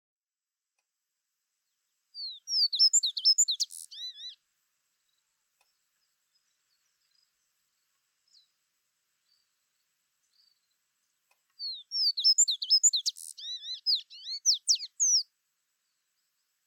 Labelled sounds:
Ruddy-breasted Seedeater (Sporophila minuta)
- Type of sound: song
- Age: adult
- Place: Santa Fe, Tapachula, Chiapas, Mexico
- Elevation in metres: 10
- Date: 2013-08-03 17:00